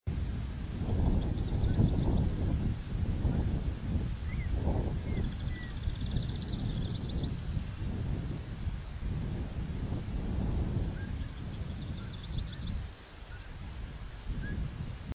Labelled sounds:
Ochre-breasted Pipit (Anthus nattereri)
- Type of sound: song
- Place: Estancia Santa Julia, Corrientes Province, Argentina
- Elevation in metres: 80
- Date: 2012-09-24 10:30